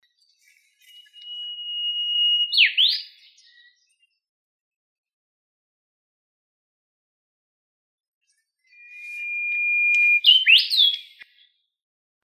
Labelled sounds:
Brown-flanked Bush Warbler (Horornis fortipes)
- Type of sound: song
- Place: Wawushan, Meishan, Sichuan, China
- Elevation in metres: 1200
- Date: 2019-06-08 08:00